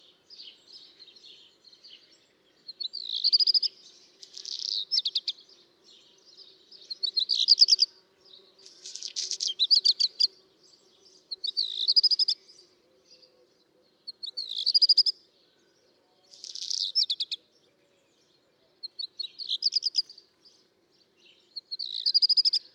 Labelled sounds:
Black Redstart (Phoenicurus ochruros)
- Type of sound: song
- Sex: male
- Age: adult
- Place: Chassey, Côte-d'Or, Bourgogne-Franche-Comté, France
- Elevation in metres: 311
- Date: 2018-07-14 19:00